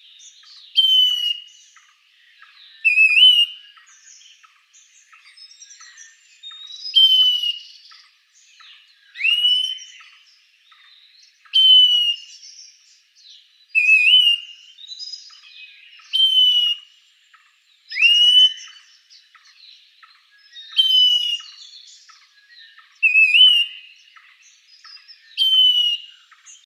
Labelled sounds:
Streaked Wren-Babbler (Gypsophila brevicaudata)
- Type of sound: song